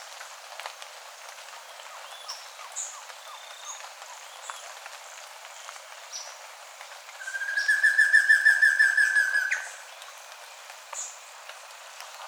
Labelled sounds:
Giant Antshrike (Batara cinerea)
- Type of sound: song